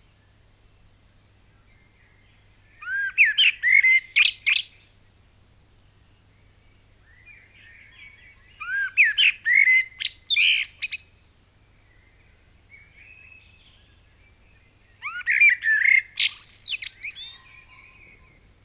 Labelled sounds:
Common Blackbird (Turdus merula)